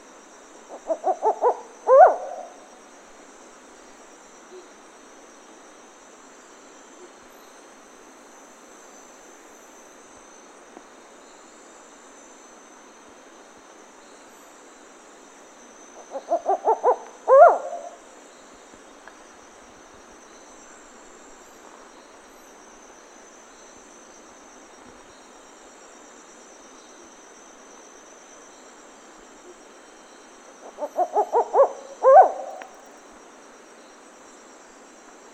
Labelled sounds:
Black-and-white Owl (Strix nigrolineata)
- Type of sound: song